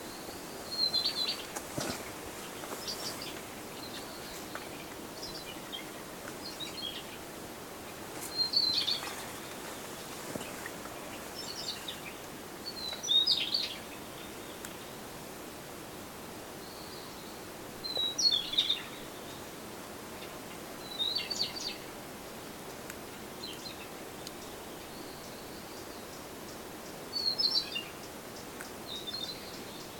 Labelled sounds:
Taiwan Shortwing (Brachypteryx goodfellowi)
- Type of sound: song
- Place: Alishan Township, Chiayi County, Taiwan
- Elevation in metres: 2900
- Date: 2011-05-21 11:38
- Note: Typical song but sounds a bit weird. Probably 2+ individuals, with both songs varying between 3,000-6,500Hz